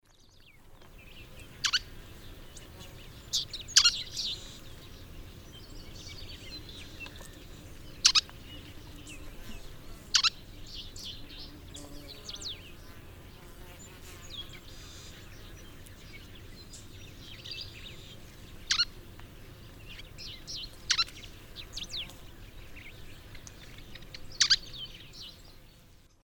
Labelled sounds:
Grey-and-white Tyrannulet (Pseudelaenia leucospodia)
- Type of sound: call
- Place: Guayas: "Ecuasal", near Salinas, Santa Elena Peninsula, Ecuador
- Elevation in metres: 10